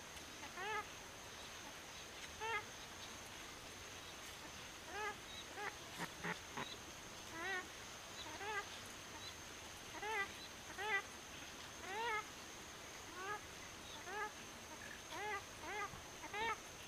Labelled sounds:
Western Swamphen (Porphyrio porphyrio)
- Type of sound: call